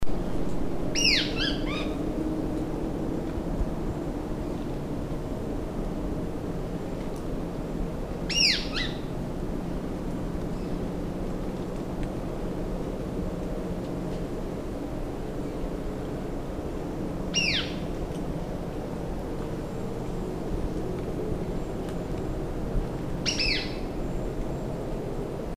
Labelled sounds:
East Amazonian Fire-eye (Pyriglena leuconota)
- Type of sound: call
- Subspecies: interposita
- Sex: male
- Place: Parauapebas, Para, Brazil
- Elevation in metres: 650
- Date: 2012-03-03 10:00